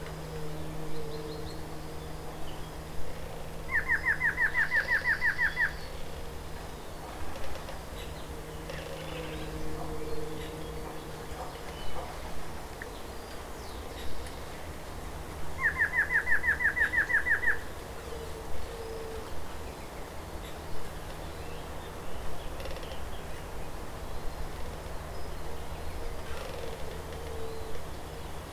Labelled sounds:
Variable Antshrike (Thamnophilus caerulescens)
- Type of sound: song